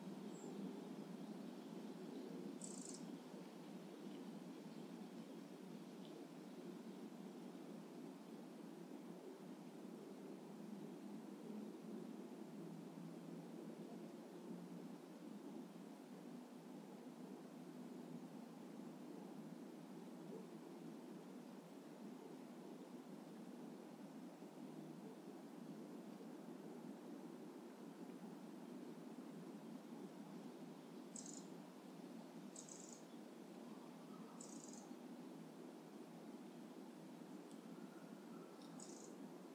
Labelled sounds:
Eurasian Wren (Troglodytes troglodytes)
- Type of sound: alarm call
- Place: Bobingen / Schwettinger -in Bayern, Germany
- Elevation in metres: 516
- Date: 2018-11-19